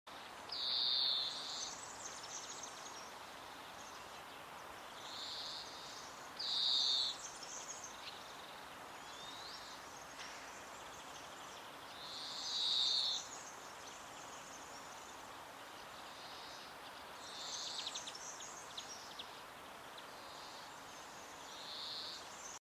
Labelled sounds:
European Greenfinch (Chloris chloris)
- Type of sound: call, flight call
- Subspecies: aurantiiventris
- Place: parque infanta elena, sevilla, andalucía, Spain
- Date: 2015-06-10